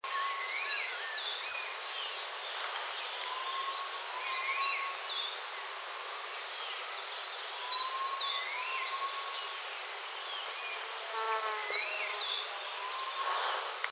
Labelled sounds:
White-capped Redstart (Phoenicurus leucocephalus)
- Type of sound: song
- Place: Singhalila NP, Darjeeling, India
- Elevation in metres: 2800
- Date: 2009-05-03